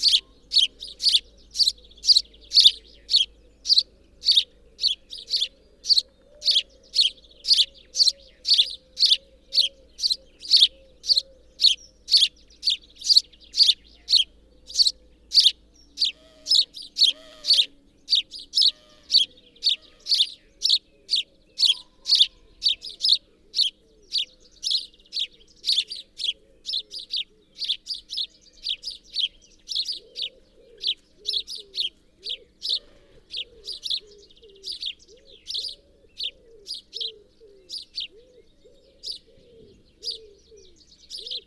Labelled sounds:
House Sparrow (Passer domesticus)
- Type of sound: call